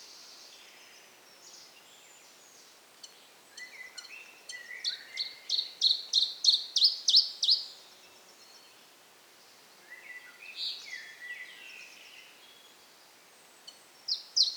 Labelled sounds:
Common Chiffchaff (Phylloscopus collybita)
- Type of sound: song